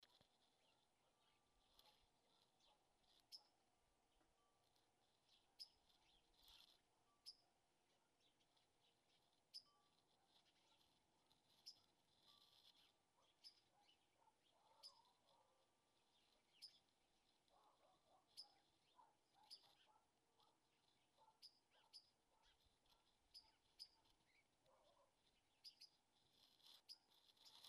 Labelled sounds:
Blue Grosbeak (Passerina caerulea)
- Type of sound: call
- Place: Nunn, Weld County, Colorado, United States
- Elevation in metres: 1600
- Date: 2020-09-02 06:00
- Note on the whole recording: BirdNET indicates (1) White-throated Sparrow (not expected); (2) Blue Grosbeak (expected and probable bird); (3) Northern Waterthrush (rare, migration happening)